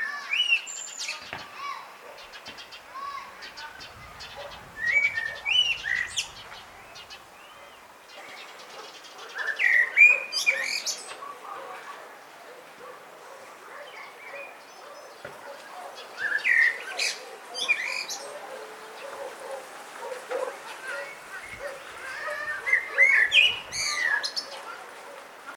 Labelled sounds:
Common Blackbird (Turdus merula)
- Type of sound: song